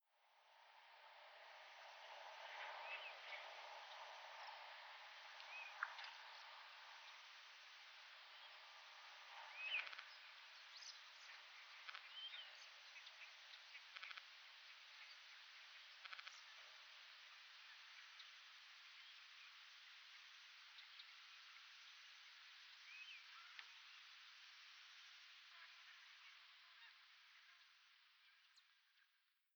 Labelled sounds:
Marbled Duck (Marmaronetta angustirostris)
- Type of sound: call
- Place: Área Metropolitana de Sevilla (near Isla Mayor), Sevilla, Andalucía, Spain
- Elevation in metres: 0
- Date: 2018-08-02 11:59
- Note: lots of alterations on this recording to get the calls more clear because there are so little of them on XC